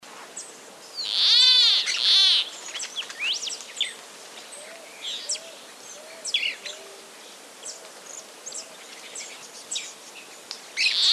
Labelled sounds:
White-tipped Plantcutter (Phytotoma rutila)
- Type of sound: song
- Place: Sapina, Santa Cruz, Bolivia
- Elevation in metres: 1460
- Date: 2021-02-27 10:15